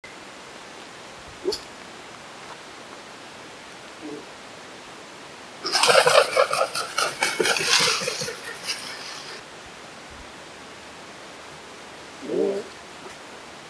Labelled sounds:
Black Vulture (Coragyps atratus)
- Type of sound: alarm call
- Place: Santa Rita do Novo Destino, Goiás, Chácara Jayrson, Brazil
- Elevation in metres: 500
- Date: 2018-02-07 09:40
- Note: Os indivíduos estavam em uma carcaça de bovino e ao me aproximar produziam um som abafado e davam pequenos vôos